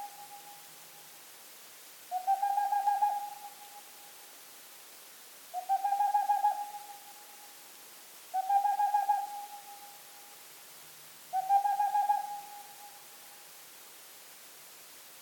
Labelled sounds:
Boreal Owl (Aegolius funereus)
- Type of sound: song